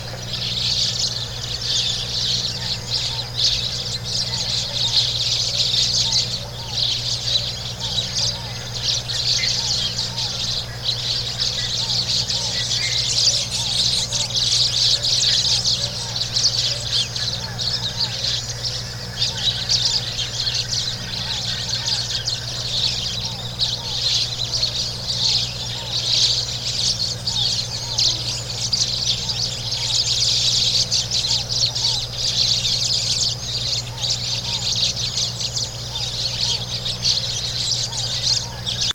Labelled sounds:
Orange-fronted Yellow Finch (Sicalis columbiana)
- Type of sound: call
- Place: Apure, Hato el Cedral, Venezuela
- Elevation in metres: 80
- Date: 1992-11-01
- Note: Flock roosting in tree